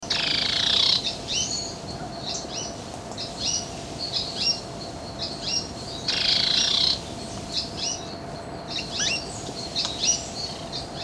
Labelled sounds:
Grey-headed Antbird (Ampelornis griseiceps)
- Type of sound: song
- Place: Utuana, near Sozoranga, Loja, Ecuador
- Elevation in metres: 2500
- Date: 1991-02-05
- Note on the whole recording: Previously published on AVoCet as AV10230. Certainty: 100%. ID determined by: seen. GPS: xeno-canto. could be calls